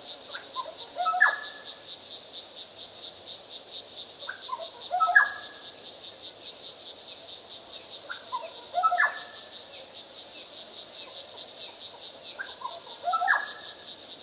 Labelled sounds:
Black-headed Oriole (Oriolus larvatus)
- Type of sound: song